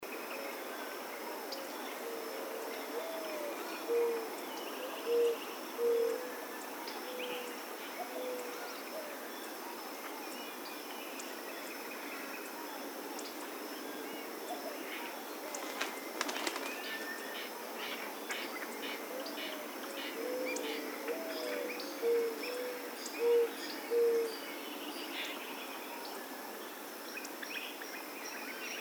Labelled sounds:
Mourning Dove (Zenaida macroura)
- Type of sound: song
- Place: Comayagua, Comayagua, Comayagua Department, Honduras
- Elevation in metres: 650
- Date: 2023-06-03 05:50
- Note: Birds recorded within the limits of Palmerola International Airport. Thorn second-growth forest